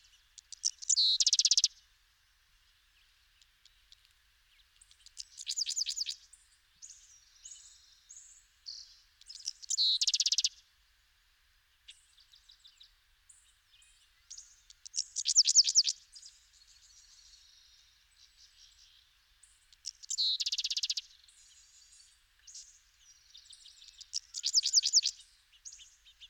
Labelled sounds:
Grass Wren (Cistothorus platensis)
- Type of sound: song
- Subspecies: tinnulus
- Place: Parque Ecológico de Xochimilco, Mexico
- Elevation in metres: 2200
- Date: 2020-09-10 09:30